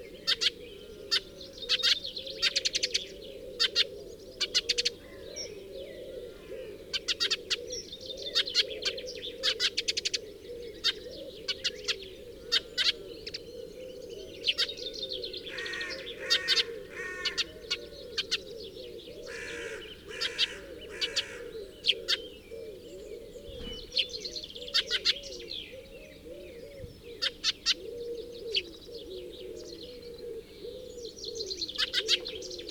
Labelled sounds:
Eurasian Tree Sparrow (Passer montanus)
- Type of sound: call